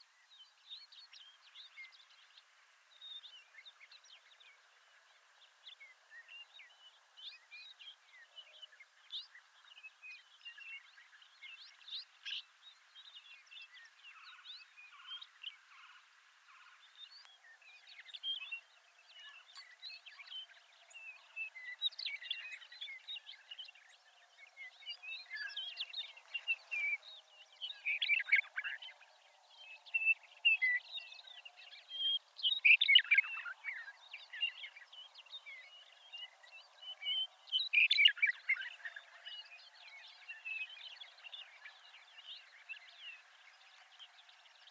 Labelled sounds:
Western Meadowlark (Sturnella neglecta)